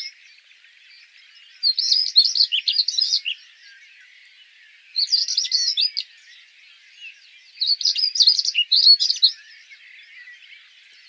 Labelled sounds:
African Stonechat (Saxicola torquatus)
- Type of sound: song